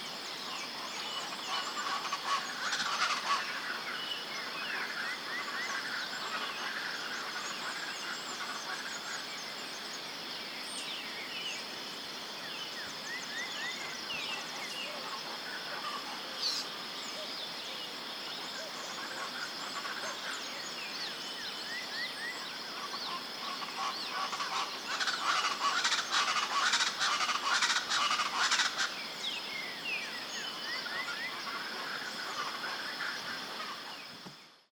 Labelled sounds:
Speckled Chachalaca (Ortalis guttata)